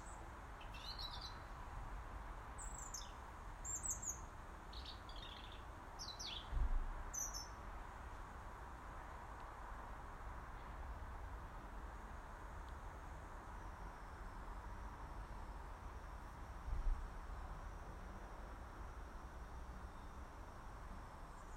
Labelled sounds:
European Robin (Erithacus rubecula)